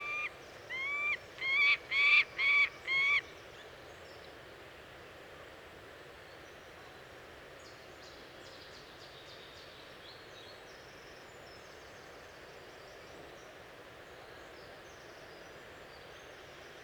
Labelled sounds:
Peregrine Falcon (Falco peregrinus)
- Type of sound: call
- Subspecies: brookei
- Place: Segovia provincia, Spain
- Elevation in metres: 900
- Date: 2022-03-18 11:00